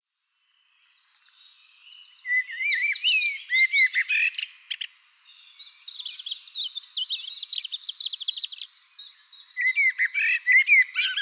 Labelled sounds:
Common Blackbird (Turdus merula)
- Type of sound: song
- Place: Måsalycke mosse, Simrishamn Municipality, Skåne County, Sweden
- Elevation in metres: 110
- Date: 2024-04-29 20:00